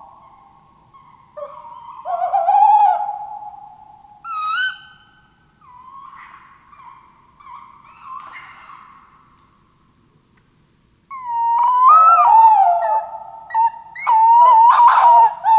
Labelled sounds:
Tawny Owl (Strix aluco)
- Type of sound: call